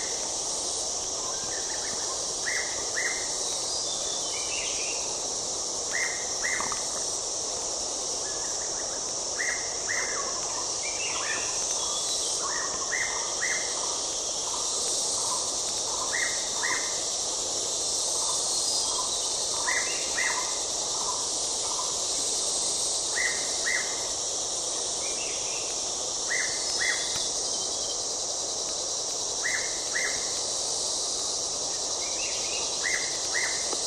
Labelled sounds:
Hooded Pitta (Pitta sordida)
- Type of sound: call